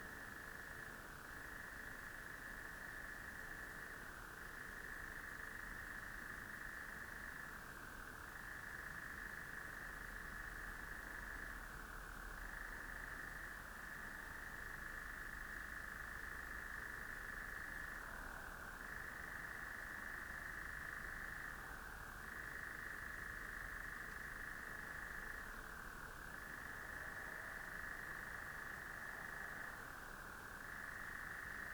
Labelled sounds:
European Nightjar (Caprimulgus europaeus)